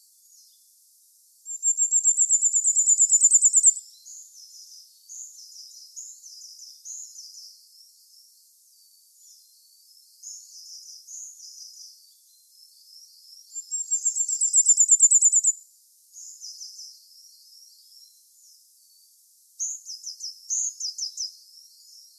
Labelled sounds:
Common Firecrest (Regulus ignicapilla)
- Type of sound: song
- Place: Évisa, Corse-du-Sud, Corsica, France
- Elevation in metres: 900
- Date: 2015-05-08 17:30